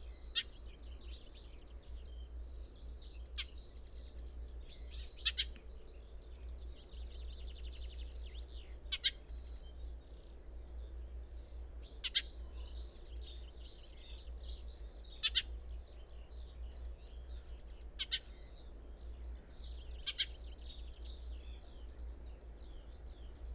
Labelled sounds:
Eurasian Tree Sparrow (Passer montanus)
- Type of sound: call